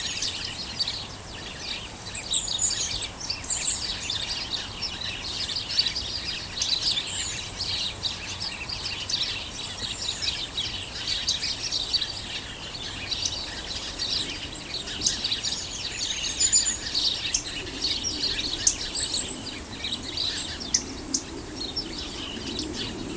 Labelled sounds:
House Sparrow (Passer domesticus)
- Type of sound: call
- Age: adult
- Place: Depôt de locomotive (near Couvin), Namur, Région Wallonne, Belgium
- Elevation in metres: 160
- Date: 2023-10-22 16:44
- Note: Noramalised at -3dB, High pass filter (250Hz) applied